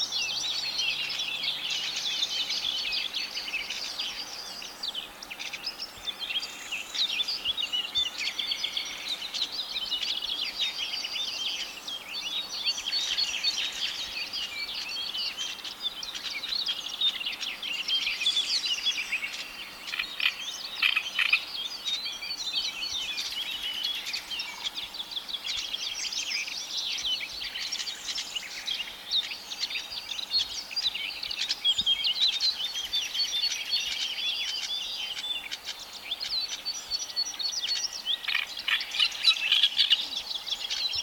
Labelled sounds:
Great Reed Warbler (Acrocephalus arundinaceus)